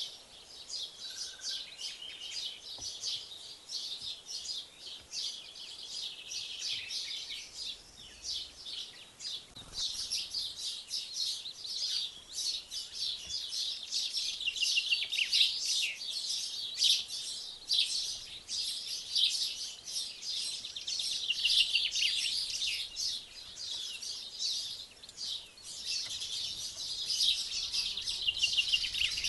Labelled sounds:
House Sparrow (Passer domesticus)